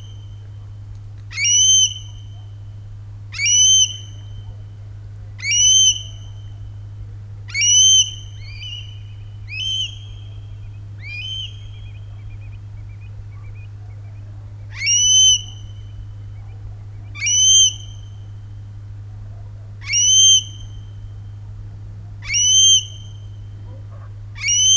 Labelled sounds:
Eurasian Stone-curlew (Burhinus oedicnemus)
- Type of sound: call